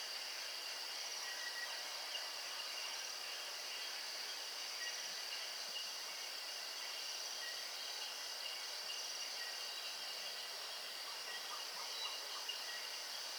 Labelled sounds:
Bates's Nightjar (Caprimulgus batesi)
- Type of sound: song